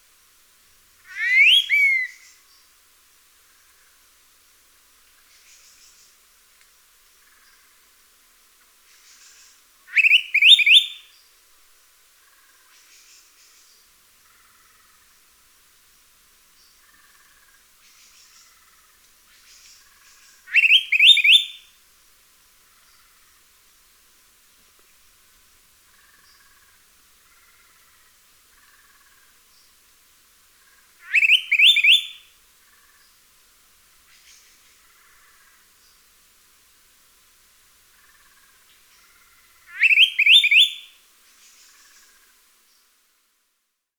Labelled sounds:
Helmeted Manakin (Antilophia galeata)
- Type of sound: song